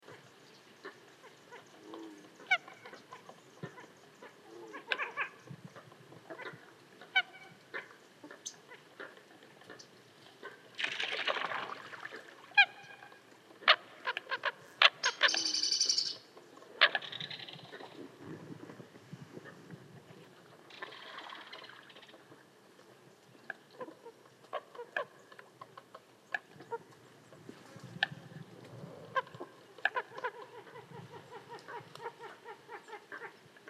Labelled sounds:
Pied-billed Grebe (Podilymbus podiceps)
- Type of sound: alarm call, call
- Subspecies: podiceps
- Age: adult
- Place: San Bernardino National Wildlife Refuge, Cochise County, Arizona, United States
- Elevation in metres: 1100
- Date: 2020-10-04 13:34
- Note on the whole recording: interaction calls within the dominant pair and from several other birds relegated to another section of the pond; interval shortened at 1:18, 1:31, and 1:43, after the last a series of alarm calls (no idea why--I could not see them at this point) followed by some loud (best) interaction calls after 3:19; (all the thrashing in the reeds--perhaps grackles?); calling again after 4:07; interval shortened at 4:22, 4:36